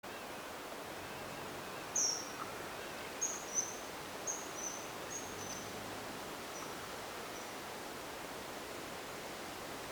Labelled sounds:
Common Kingfisher (Alcedo atthis)
- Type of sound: flight call
- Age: adult
- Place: Siyava, Poretskiy Rayon, Chuvashia Republic, Russian Federation
- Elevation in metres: 80
- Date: 2023-07-09 05:00